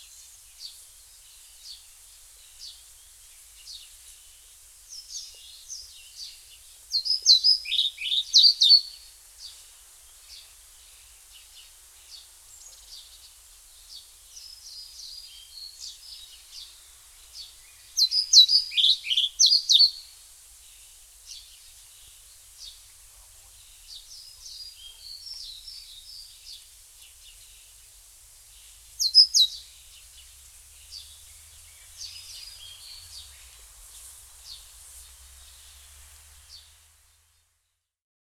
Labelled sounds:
European Pied Flycatcher (Ficedula hypoleuca)
- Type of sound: song